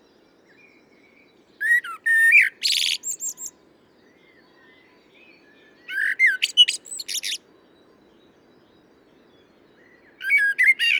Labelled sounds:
Common Blackbird (Turdus merula)
- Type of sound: song